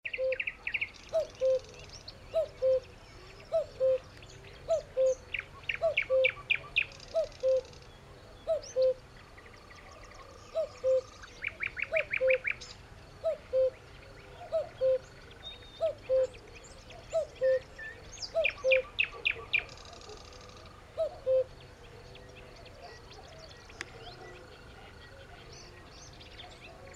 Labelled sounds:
Common Cuckoo (Cuculus canorus)
- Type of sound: song
- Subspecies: canorus
- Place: Toky, Pidvolochys'kyi district, Ternopil's'ka oblast, Ukraine
- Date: 2014-05-27
- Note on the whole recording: intense singing male in the background singing nightingale in the bushes